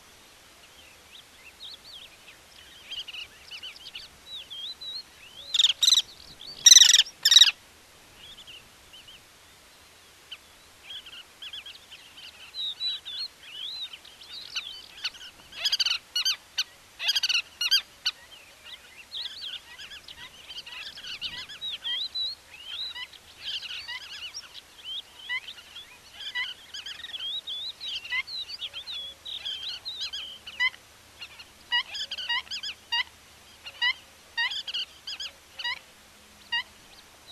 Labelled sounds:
Collared Pratincole (Glareola pratincola)